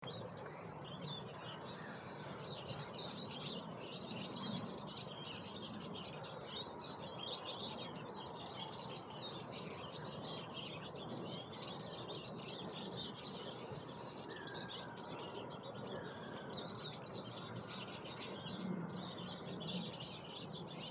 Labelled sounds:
Eurasian Siskin (Spinus spinus)
- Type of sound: aberrant, song
- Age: adult
- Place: WWF hide (near London), Greater London, England, United Kingdom
- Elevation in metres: 10
- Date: 2022-01-11 10:04